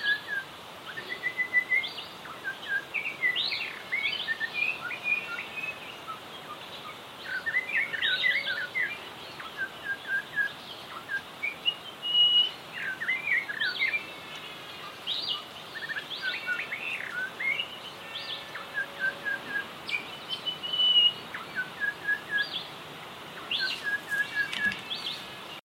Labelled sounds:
Chorister Robin-Chat (Cossypha dichroa)
- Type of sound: song